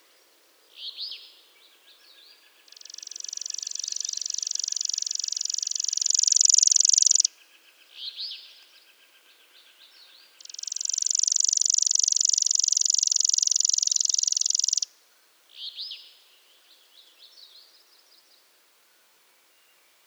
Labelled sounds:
Chipping Sparrow (Spizella passerina)
- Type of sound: song